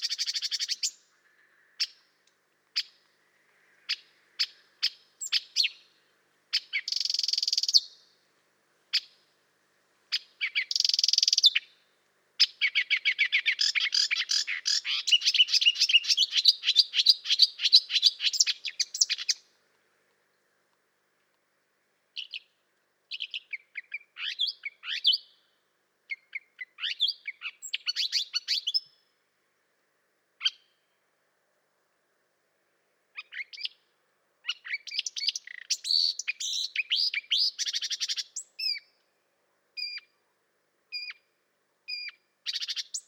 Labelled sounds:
Marsh Warbler (Acrocephalus palustris)
- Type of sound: song